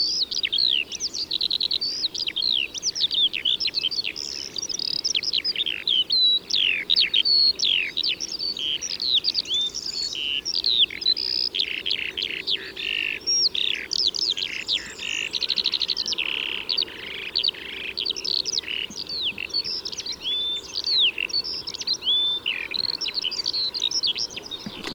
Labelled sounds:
Eurasian Skylark (Alauda arvensis)